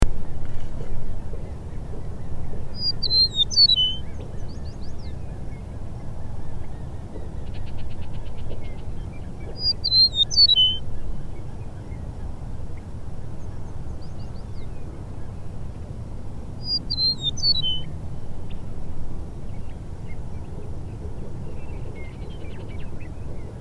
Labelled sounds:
Eastern Meadowlark (Sturnella magna)
- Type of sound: song
- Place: Beech Open Space, Boulder County, Colorado, United States
- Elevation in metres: 1700
- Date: 2013-06-12 08:30